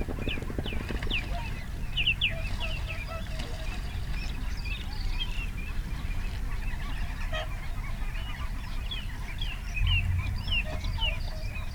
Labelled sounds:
Song Thrush (Turdus philomelos)
- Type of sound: song